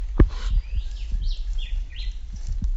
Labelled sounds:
Black-whiskered Vireo (Vireo altiloquus)
- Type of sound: song
- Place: Guayama, Guamaní, Guayama, Puerto Rico
- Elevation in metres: 400
- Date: 2017-05-09 10:57
- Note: Inside secondary forest